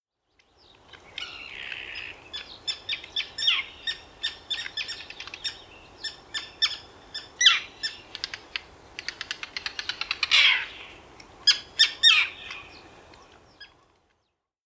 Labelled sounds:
Common Tern (Sterna hirundo)
- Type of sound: alarm call, call, kip call
- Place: Fårskäret, Nordmaling Municipality, Västerbottens län, Sweden
- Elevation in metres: 0
- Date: 2021-05-13 08:00